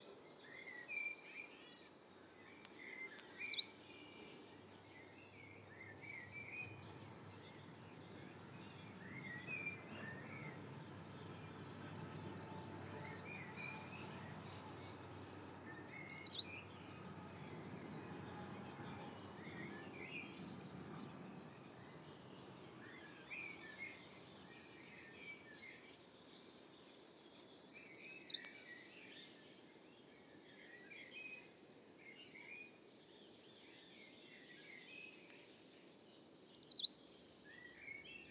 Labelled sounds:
Eurasian Treecreeper (Certhia familiaris)
- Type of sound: song
- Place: Bolam, Northumberland, England, United Kingdom
- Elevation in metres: 130
- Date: 1991-04-13 06:00